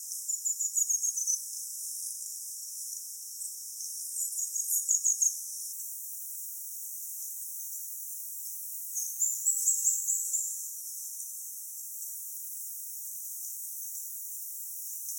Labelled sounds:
Plain Flowerpecker (Dicaeum minullum)
- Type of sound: call, song
- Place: Chiang Mai, Amphoe Mueang Chiang Mai, Chang Wat Chiang Mai, Thailand
- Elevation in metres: 650
- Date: 2017-01-25 11:00
- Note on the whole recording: Calls coming from the trees, next to the village of giraffe women. I think it could be Plain Flowerpecker (Dicaeum minullum). Thanks in advance for opinions. Bernard BOUSQUET Confirmation by Peter Ericsson